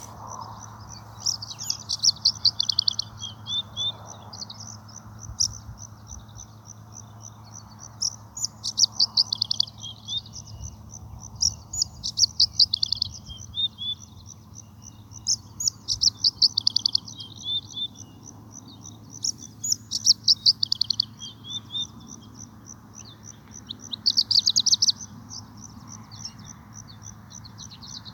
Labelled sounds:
Horsfield's Bush Lark (Mirafra javanica)
- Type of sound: song
- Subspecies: soderbergi
- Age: adult
- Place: Berrimah, City of Darwin, Northern Territory, Australia
- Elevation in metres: 40
- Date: 2023-04-02 07:36
- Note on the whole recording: song given from atop a termite mound; some mimickry: ? Brown Honeyeater (e.g. 2:00-2:01), Rainbow Bee-eater (e.g. 2:43.22, 2:47.07)